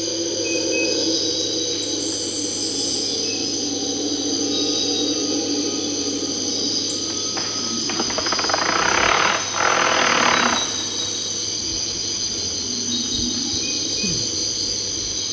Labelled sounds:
Blue-throated Piping Guan (Pipile cumanensis)
- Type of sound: flight display
- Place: Cocha Cashu Biological Station, Manu National Park, Peru
- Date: 2001-10-02
- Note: single wing-cracking display noise. Habitat: Evergreen lowland forest, Flood plain forest. Ref: CC12A345